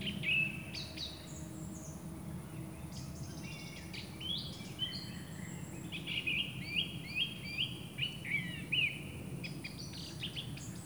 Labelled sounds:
Song Thrush (Turdus philomelos)